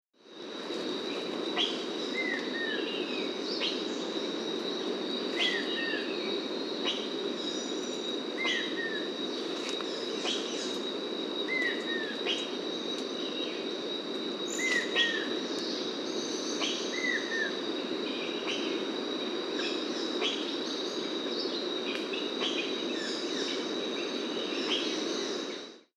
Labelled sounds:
Great Curassow (Crax rubra)
- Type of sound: call
- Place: Las Heliconias Lodge, Alajuela, Costa Rica
- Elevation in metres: 800
- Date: 2010-03-25 09:00
- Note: (Background: Streak-crowned Antvireo)